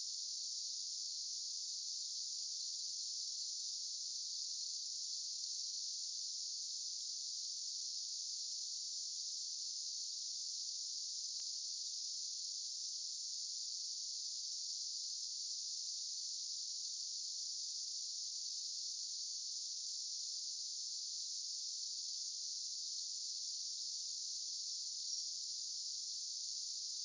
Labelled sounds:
Common Kingfisher (Alcedo atthis)
- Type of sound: call